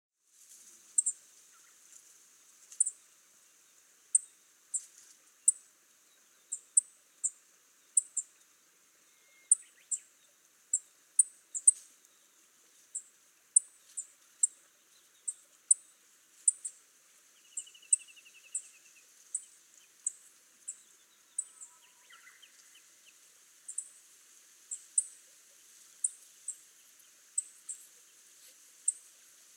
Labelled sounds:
Black-faced Bunting (Emberiza spodocephala)